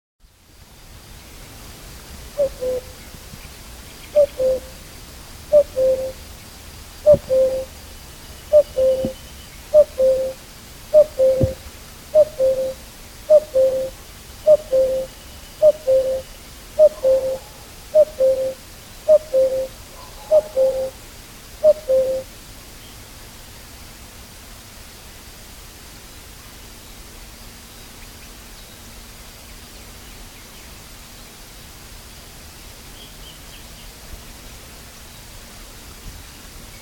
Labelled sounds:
Common Cuckoo (Cuculus canorus)
- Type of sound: song
- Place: Ogledaloto, Strelcha, Pazardzhik Province, Bulgaria
- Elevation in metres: 600
- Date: 2015-06-03 18:30